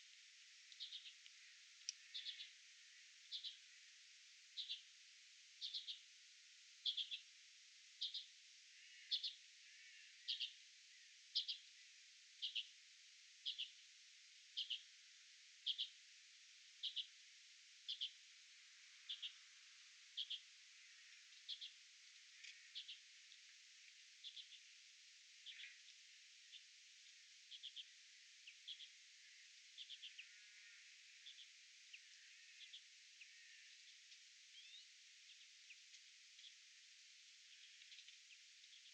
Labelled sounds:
Common Redpoll (Acanthis flammea)
- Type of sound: flight call